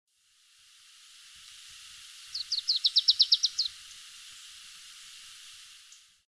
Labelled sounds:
Grace's Warbler (Setophaga graciae)
- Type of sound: song
- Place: Area Natural Protegida La Montañona, Chalatenango, El Salvador
- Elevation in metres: 1400
- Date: 2014-01-31 11:00
- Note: Amplified recording, indentified by Oliver Komar